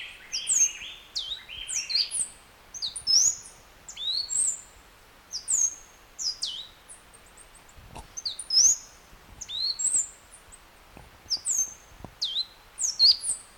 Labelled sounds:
Grey-browed Brushfinch (Arremon assimilis)